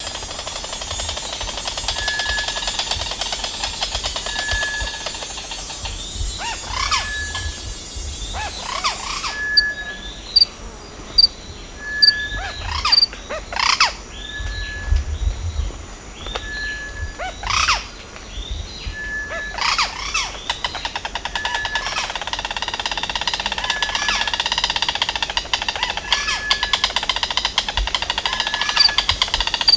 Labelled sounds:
Black-bellied Cuckoo (Piaya melanogaster)
- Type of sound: call
- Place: Noel Kempff Mercado National Park, Los Fierros, Bolivia
- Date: 2001-10-27 07:00
- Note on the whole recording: Response to playback. Bird approached on playback. series of contact calls and aggressive calls. Habitat: Evergreen lowland forest, Terra firme forest. Ref: NKM01A297